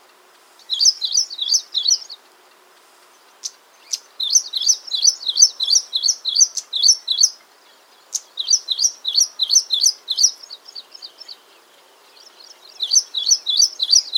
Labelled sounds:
Ashy Prinia (Prinia socialis)
- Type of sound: call, song
- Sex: male
- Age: adult
- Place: Bharatpur (near Malah), Bharatpur Division, Rajasthan, India
- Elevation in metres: 170
- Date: 2023-02-22 09:30
- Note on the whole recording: One in bushes in fields near Mallah